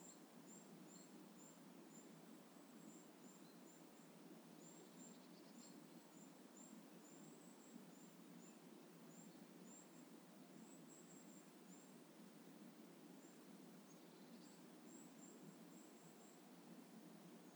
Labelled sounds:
Goldcrest (Regulus regulus)
- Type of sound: call